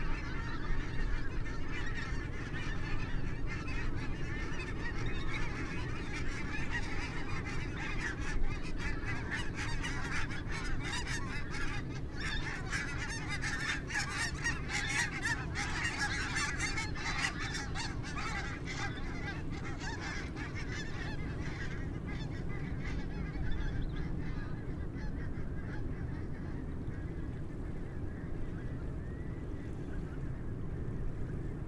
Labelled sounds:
Pink-footed Goose (Anser brachyrhynchus)